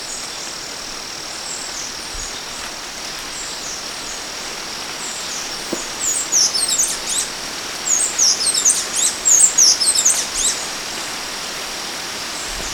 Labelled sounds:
Streak-throated Hermit (Phaethornis rupurumii)
- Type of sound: song